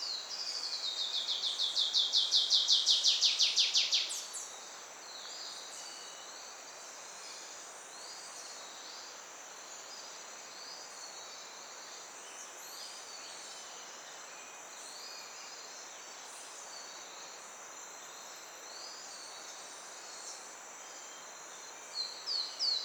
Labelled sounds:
Buff-rumped Warbler (Myiothlypis fulvicauda)
- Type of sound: song